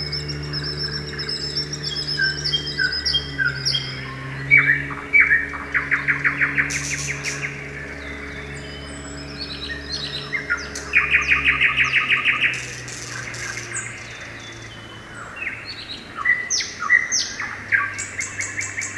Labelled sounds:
Thrush Nightingale (Luscinia luscinia)
- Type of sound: song